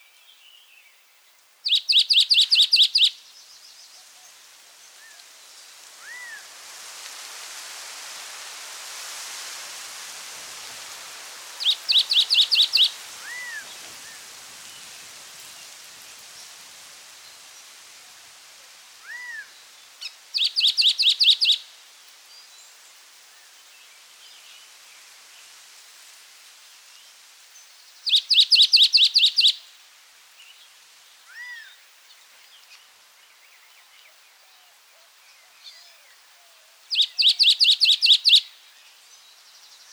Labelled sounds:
Canyon Towhee (Melozone fusca)
- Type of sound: song